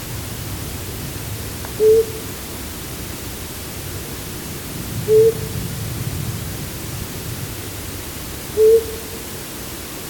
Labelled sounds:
Flammulated Owl (Psiloscops flammeolus)
- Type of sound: song